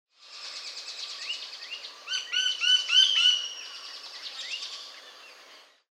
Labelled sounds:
Rufous Woodpecker (Micropternus brachyurus)
- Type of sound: call
- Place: Periyar Tiger Reserve trail, Idukki County, Kerala, India
- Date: 2017-04-13 15:00